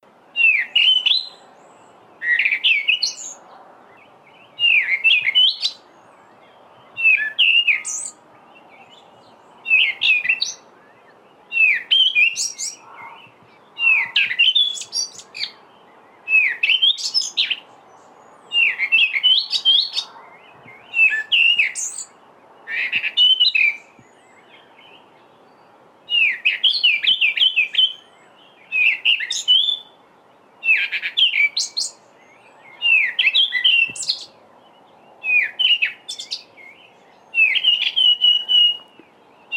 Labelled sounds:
Cape Robin-Chat (Cossypha caffra)
- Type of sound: dawn song
- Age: adult
- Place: Makana Local Municipality (near Grahamstown), Western District, Eastern Cape, South Africa
- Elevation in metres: 600
- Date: 2020-08-17 06:30
- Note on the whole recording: This robin-chat was about 3 m from me in a bush in a suburban garden well before sunrise during the dawn chorus in winter